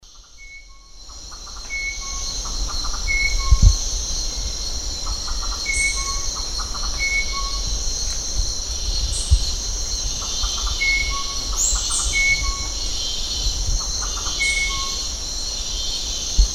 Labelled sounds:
Song Wren (Cyphorhinus phaeocephalus)
- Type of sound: song
- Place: El Ceibo Station, Braulio Carrillo National Park, Costa Rica
- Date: 2009-06-12